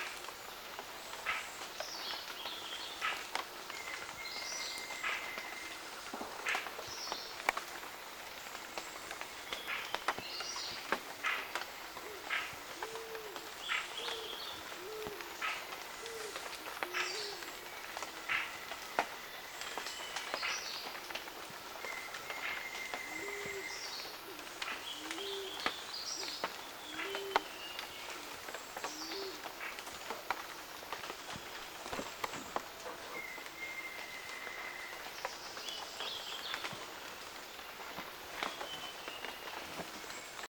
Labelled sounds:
Scaled Pigeon (Patagioenas speciosa)
- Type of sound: song